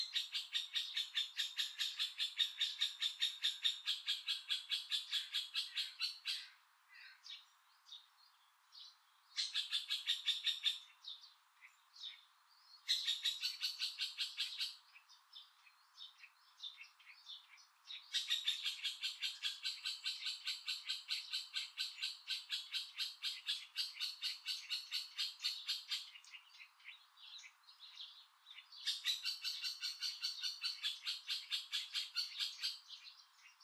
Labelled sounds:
Middle Spotted Woodpecker (Dendrocoptes medius)
- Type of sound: call
- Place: Landkreis Dahme-Spreewald (near Heidesee), Brandenburg, Germany
- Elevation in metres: 40
- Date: 2023-07-21 08:46